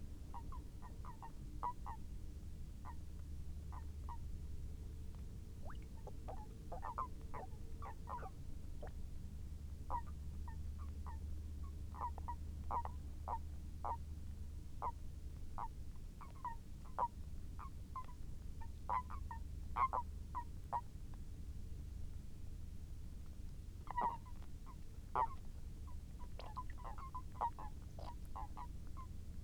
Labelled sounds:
Common Toad (Bufo bufo)
- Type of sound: advertisement call